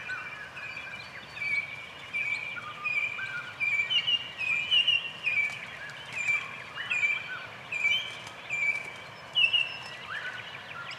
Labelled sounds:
Noisy Miner (Manorina melanocephala)
- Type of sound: dawn song